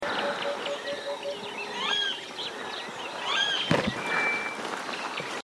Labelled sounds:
Green-backed Woodpecker (Campethera cailliautii)
- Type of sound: call
- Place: Lake Mburo National Park, Uganda
- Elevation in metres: 1300
- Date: 2014-01-18